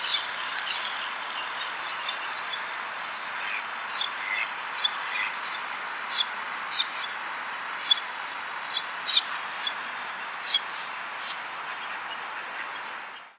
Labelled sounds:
Common Snipe (Gallinago gallinago)
- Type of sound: flight call
- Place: Estuário do Âncora, Caminha, Viana do Castelo, Portugal
- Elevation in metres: 0
- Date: 2024-01-27 18:24